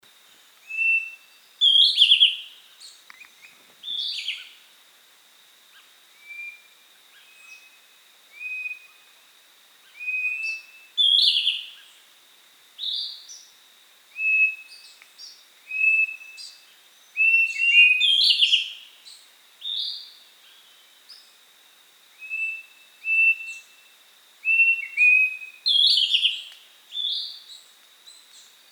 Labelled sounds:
Rusty-breasted Cuckoo (Cacomantis sepulcralis)
- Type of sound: song
- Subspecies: virescens
- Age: adult
- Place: Wolo, Kolaka Regency, South East Sulawesi, Indonesia
- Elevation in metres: 1900
- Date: 2018-09-18 07:53